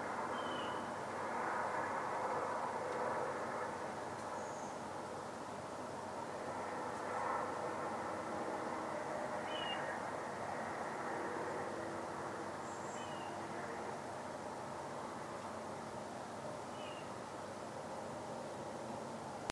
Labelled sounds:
European Golden Plover (Pluvialis apricaria)